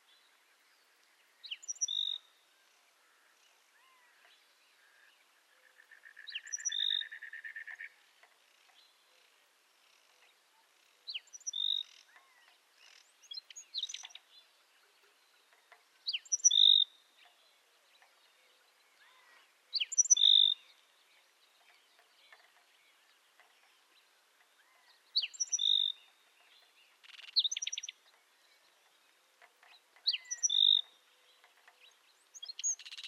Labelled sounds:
Black-throated Sparrow (Amphispiza bilineata)
- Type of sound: song